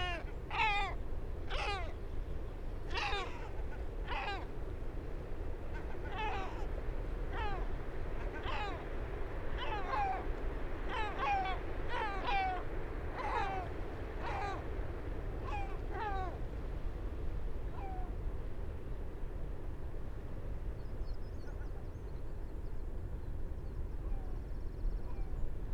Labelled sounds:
Great Black-backed Gull (Larus marinus)
- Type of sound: flight call